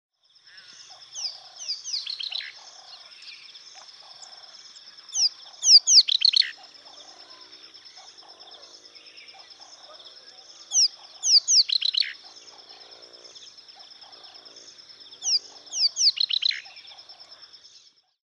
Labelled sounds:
Rattling Cisticola (Cisticola chiniana)
- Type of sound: song
- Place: Kilimanjaro Golf and Wildlife Estate, Usa River, Arusha, Tanzania
- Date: 2019-10-28 13:30